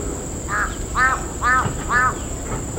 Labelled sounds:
Large-billed Crow (Corvus macrorhynchos)
- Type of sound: call
- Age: adult
- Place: Kranji Marshes, Singapore
- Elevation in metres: 10
- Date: 2021-06-19 12:15